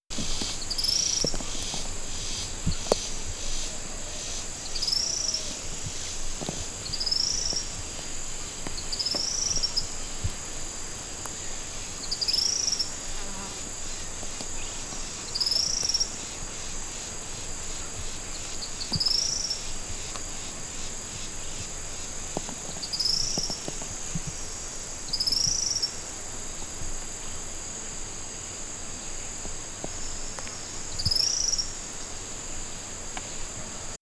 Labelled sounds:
Tropical Kingbird (Tyrannus melancholicus)
- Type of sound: song
- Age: adult
- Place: Bosque de Guaduas - Finca Cuernavaca / Morelia, Caquetá, Colombia
- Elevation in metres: 240
- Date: 2023-08-27 08:00